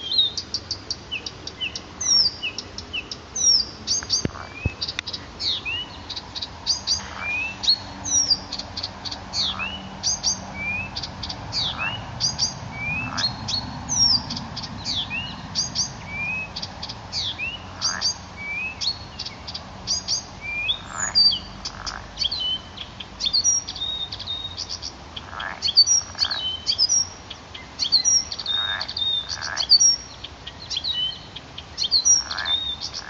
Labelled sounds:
Blyth's Reed Warbler (Acrocephalus dumetorum)
- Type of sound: song